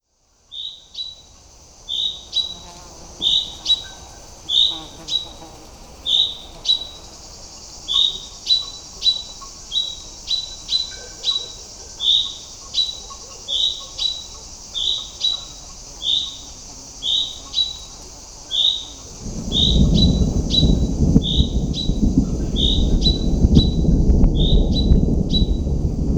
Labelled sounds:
Common Chaffinch (Fringilla coelebs)
- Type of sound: call
- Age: adult
- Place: Oriolo, Province of Cosenza, Calabria, Italy
- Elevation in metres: 600
- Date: 2023-07-28 17:13
- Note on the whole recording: Before a storm